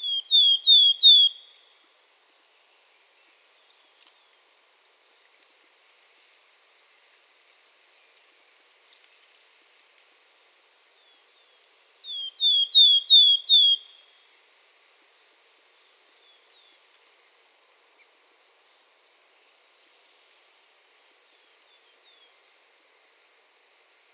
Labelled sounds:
Willow Tit (Poecile montanus)
- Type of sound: song